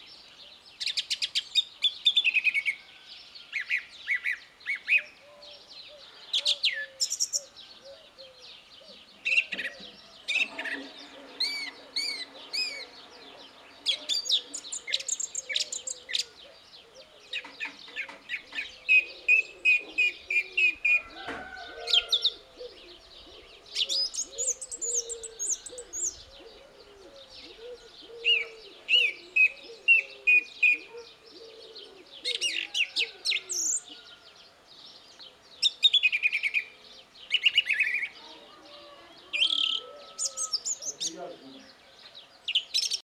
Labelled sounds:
Song Thrush (Turdus philomelos)
- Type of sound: song